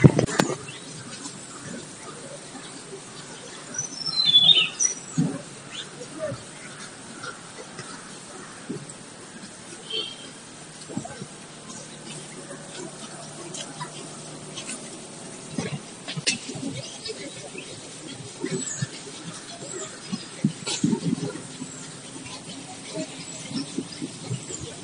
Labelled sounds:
Tickell's Blue Flycatcher (Cyornis tickelliae)